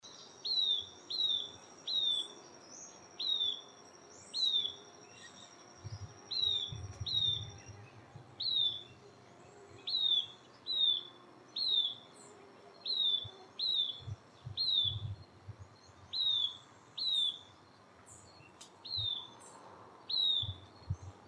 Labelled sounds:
Unicolored Antwren (Myrmotherula unicolor)
- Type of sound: call
- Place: Ana Dias, Peruíbe, São Paulo, Brazil
- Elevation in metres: 10
- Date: 2016-12-04 08:00